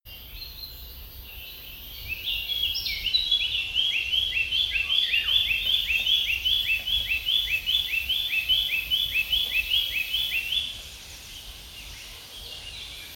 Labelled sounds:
Eurasian Blackcap (Sylvia atricapilla)
- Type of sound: song
- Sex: male
- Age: adult
- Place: Kopačevo, Općina Bilje, Osijek-Baranja County, Croatia
- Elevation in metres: 80
- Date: 2022-06-14 09:00
- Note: leiern-ending dialect from Osijek region; often produced by the males in the city as well as in forests around Kopačevo (Kopački rit NP); most often used as and ending of 3-4 notes after warbling, sometimes alone without prior warbling; same bird as: XC731895; in this example the bird produces a very long leiern-ending